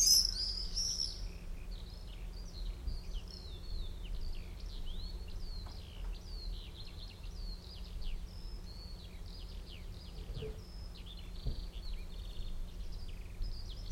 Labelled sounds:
Common Swift (Apus apus)
- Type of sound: song